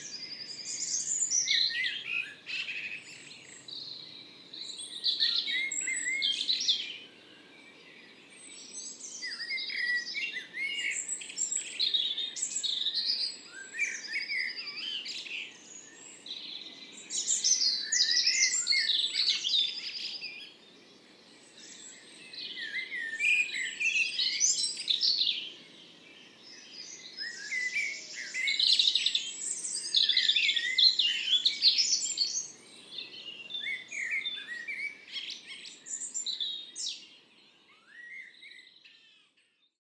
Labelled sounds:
European Robin (Erithacus rubecula)
- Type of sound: song